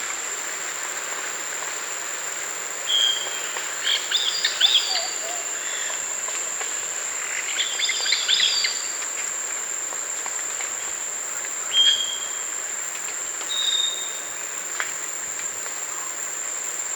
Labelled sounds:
White-bellied Parrot (Pionites leucogaster)
- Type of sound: song